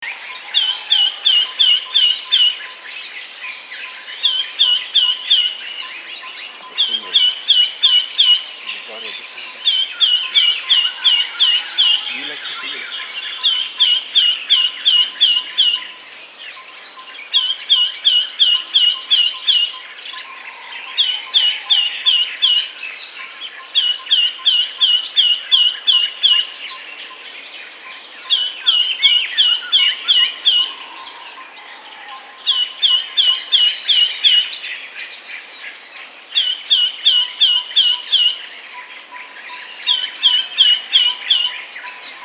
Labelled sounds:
Black-collared Apalis (Oreolais pulcher)
- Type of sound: song
- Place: Wajee Nature Park, Kenya
- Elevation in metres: 1700
- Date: 2017-04-09 10:05
- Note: A pair moving above me in the (sub-)canopy. Occasionally chasing each other